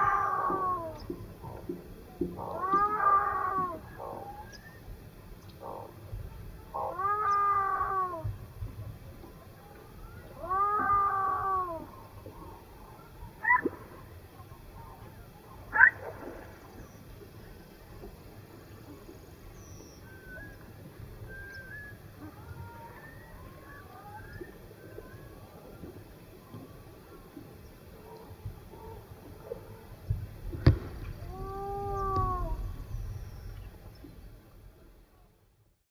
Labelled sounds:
Pacific Loon (Gavia pacifica)
- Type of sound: call
- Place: Beringovsky Coast, Anadyrsky District, Chukotskiy, Russian Federation
- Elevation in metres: 20
- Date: 2019-06-18 08:30